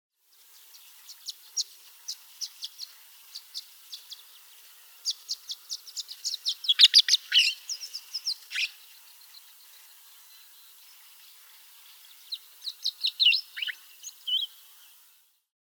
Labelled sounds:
Violet-green Swallow (Tachycineta thalassina)
- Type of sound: flight call
- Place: Mono Lake, south end, California, United States
- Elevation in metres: 2000
- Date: 2013-05-15 11:24
- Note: flying around a natural mineral formation (tufa) where they nest, by the lake